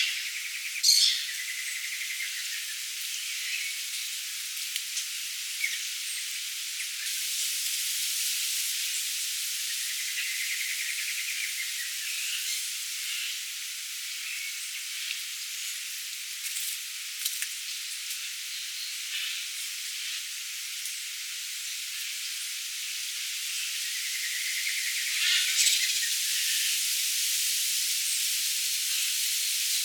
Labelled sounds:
Large-billed Antwren (Herpsilochmus longirostris)
- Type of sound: song
- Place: C.R.A.S., Campo Grande, Mato Grosso do Sul, Brazil
- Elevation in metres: 600
- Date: 2017-04-11 11:00
- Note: Recording amplified 4x, filtered and spliced for clarity. Forested parkland at the outskirts of an urban area